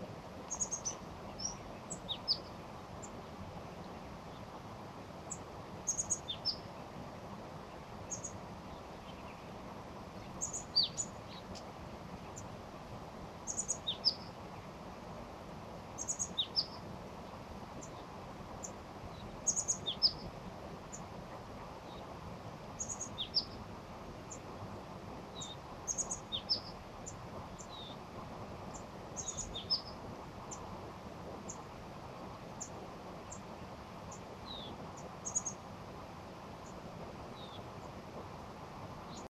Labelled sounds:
Himalayan Black-lored Tit (Machlolophus xanthogenys)
- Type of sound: call, song
- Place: Chaafi, Nainital, Uttarakhand, India
- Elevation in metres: 1300
- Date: 2017-11-25 08:38